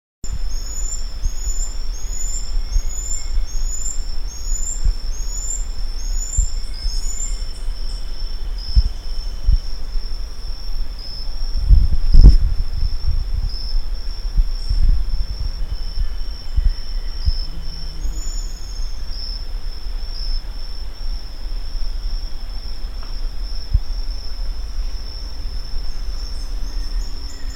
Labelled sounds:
Moustached Puffbird (Malacoptila mystacalis)
- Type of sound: song?
- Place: RNA Arrierito Antioqueño, Anorí, Antioquia, Colombia
- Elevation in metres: 1500
- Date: 2010-01-27 15:25
- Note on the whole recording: After playback. I think I missed a note (or two) at the very beginning of the series. Scores for first series (song?)